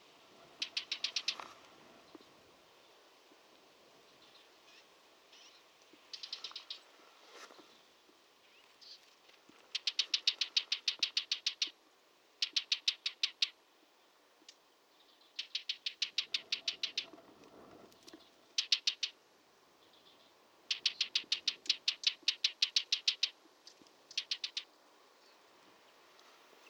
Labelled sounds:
Barred Warbler (Curruca nisoria)